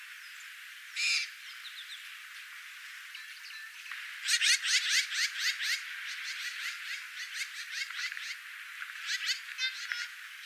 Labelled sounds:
Ashy Starling (Lamprotornis unicolor)
- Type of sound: call
- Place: Babati, Manyara Region, Tanzania
- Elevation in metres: 1000
- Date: 2018-06-14 15:00